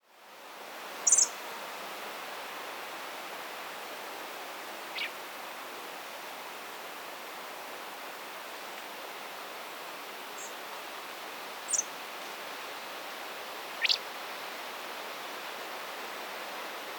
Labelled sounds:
Common Blackbird (Turdus merula)
- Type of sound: call
- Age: juvenile
- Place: Uutela, Helsinki, Uusimaa, Finland
- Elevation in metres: 10
- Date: 2021-08-13 11:05
- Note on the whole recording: Juvenile calling three different call types, hidden in bushes